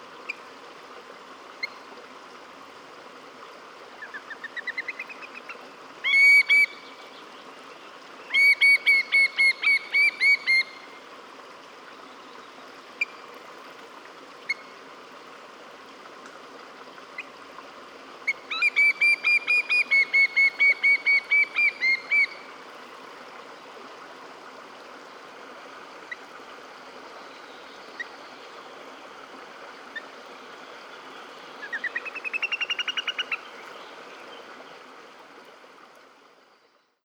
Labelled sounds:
Little Grebe (Tachybaptus ruficollis)
- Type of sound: alarm call